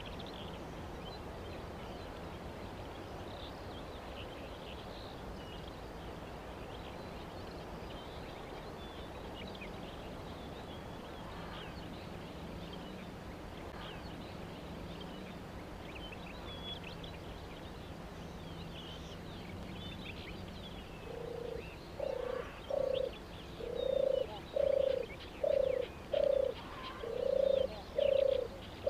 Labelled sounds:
European Turtle Dove (Streptopelia turtur)
- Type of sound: song